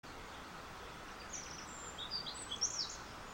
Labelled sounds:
Eurasian Wren (Troglodytes troglodytes)
- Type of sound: song
- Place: Benevento (near San Francesco), Provincia di Benevento, Campania, Italy
- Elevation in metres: 120
- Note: Floodplain forest (narrow band) with willow and poplar trees